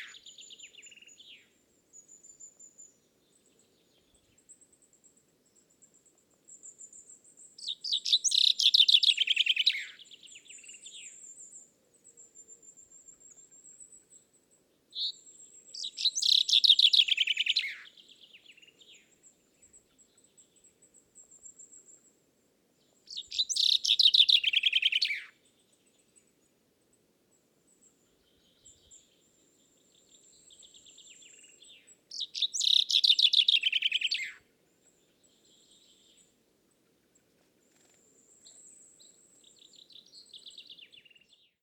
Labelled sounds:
Common Chaffinch (Fringilla coelebs)
- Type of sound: song